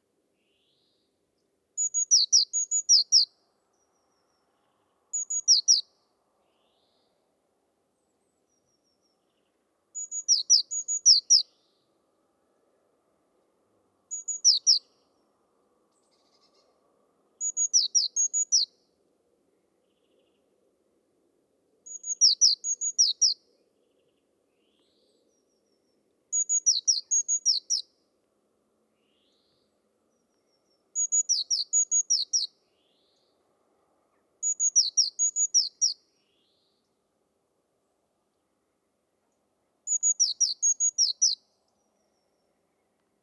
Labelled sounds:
Eurasian Blue Tit (Cyanistes caeruleus)
- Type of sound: song